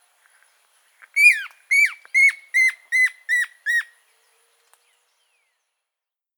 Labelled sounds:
Cocoa Woodcreeper (Xiphorhynchus susurrans)
- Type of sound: call
- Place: Mana Dulce, Cundinamarca, Colombia
- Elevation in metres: 380
- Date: 2020-03-31 17:30
- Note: sami ind. as XC540366